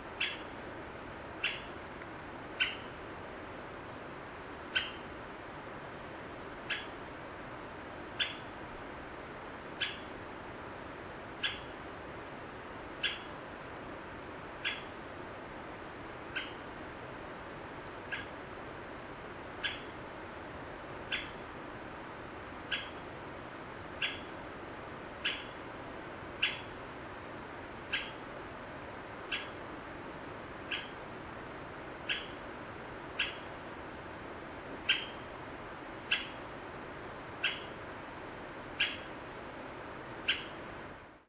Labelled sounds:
White-backed Woodpecker (Dendrocopos leucotos)
- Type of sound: call